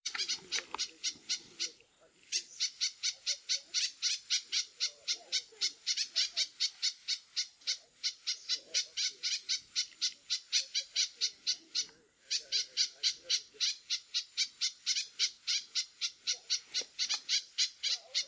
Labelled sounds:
Little Spiderhunter (Arachnothera longirostra)
- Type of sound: call
- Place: Srirampur, Karimganj, Assam, India
- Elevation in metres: 90
- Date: 2015-11-13 09:30